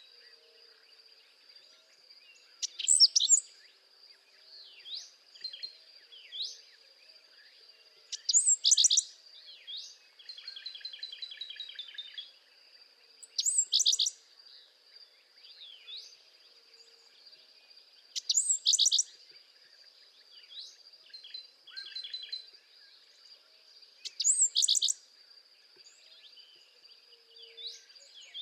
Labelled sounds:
Five-striped Sparrow (Amphispizopsis quinquestriata)
- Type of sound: song